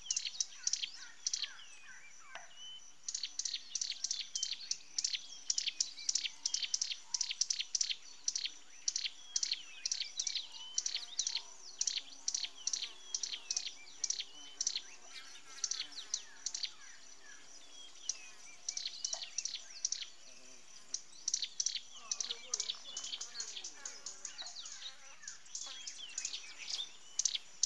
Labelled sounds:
Neddicky (Cisticola fulvicapilla)
- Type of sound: call